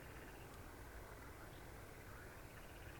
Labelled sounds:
Baillon's Crake (Zapornia pusilla)
- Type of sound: call
- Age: adult
- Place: Arrondissement d'Abbeville (near Noyelles-sur-Mer), Somme, Hauts-de-France, France
- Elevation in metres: 10
- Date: 2021-06-21 00:17